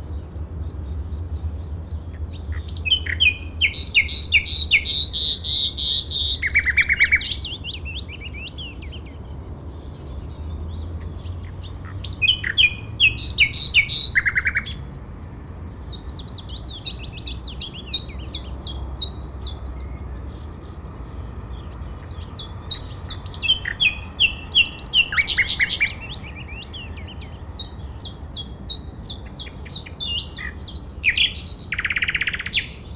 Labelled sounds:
Common Nightingale (Luscinia megarhynchos)
- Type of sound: song